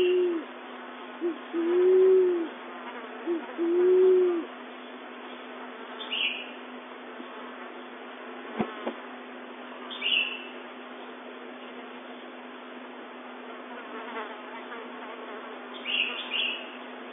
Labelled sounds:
Pink Pigeon (Nesoenas mayeri)
- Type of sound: song